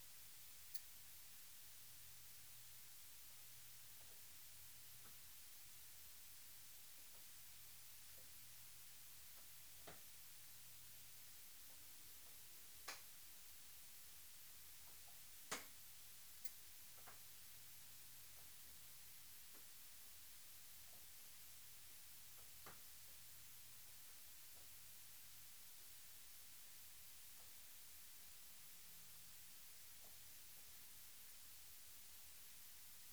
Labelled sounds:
Werner's Bright Bush-cricket (Poecilimon werneri)
- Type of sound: calling song
- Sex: male
- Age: adult
- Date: 2015-05-28
- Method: studio recording
- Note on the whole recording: original filename: Poecilimonwerneri2015_33 M00018.WAV, Tiere separat in großen Drosophila-Röhrchen